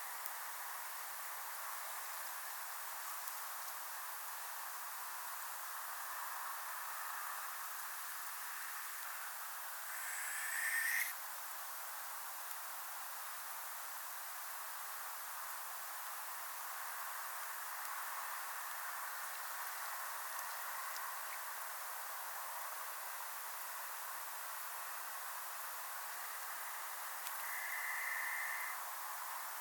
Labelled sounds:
Western Barn Owl (Tyto alba)
- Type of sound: call